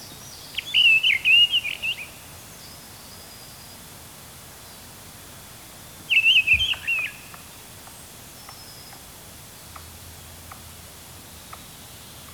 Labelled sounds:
Mistle Thrush (Turdus viscivorus)
- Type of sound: song